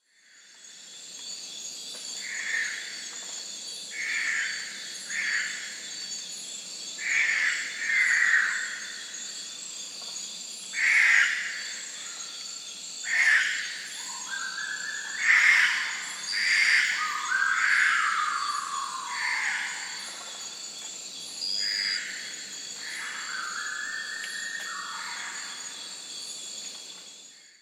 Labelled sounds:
Minahassa Masked Owl (Tyto inexspectata)
- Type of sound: call
- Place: Sulawesi: Tangkoko lowlands, Indonesia
- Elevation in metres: 30
- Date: 2018-05-04 23:00